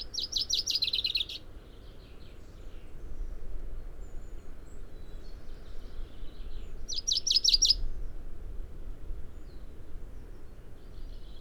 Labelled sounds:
Common Chaffinch (Fringilla coelebs)
- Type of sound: song